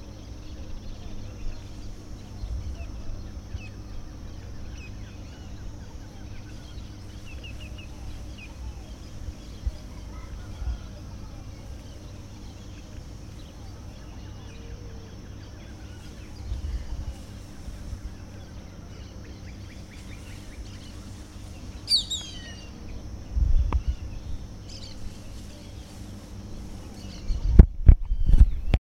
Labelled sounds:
Plumbeous Kite (Ictinia plumbea)
- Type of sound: call